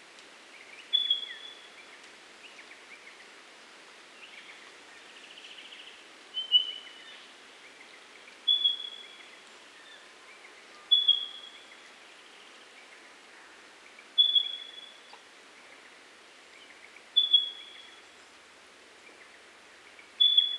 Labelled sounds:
Spotted Pardalote (Pardalotus punctatus)
- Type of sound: song